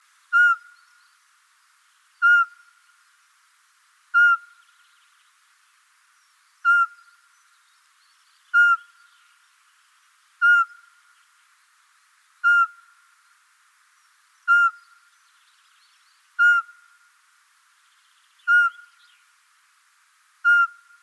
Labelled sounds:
Eurasian Pygmy Owl (Glaucidium passerinum)
- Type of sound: song
- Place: Habkern, Interlaken District, Canton of Bern, Switzerland
- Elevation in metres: 1700
- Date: 2014-05-18 08:30
- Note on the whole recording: In large clearing of subalpine coniferous forest